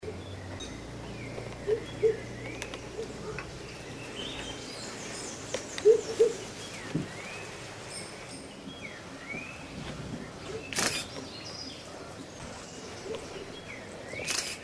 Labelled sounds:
Lesson's Motmot (Momotus lessonii)
- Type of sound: song
- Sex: male
- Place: University of Costa Rica (near San Pedro), Montes de Oca, San José, Costa Rica
- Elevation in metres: 1200
- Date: 2009-04-27 11:30